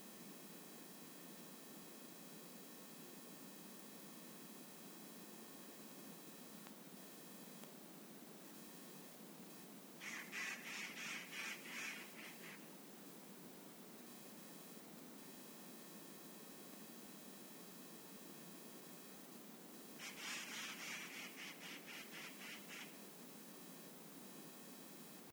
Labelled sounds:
Grey Treepie (Dendrocitta formosae)
- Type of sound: call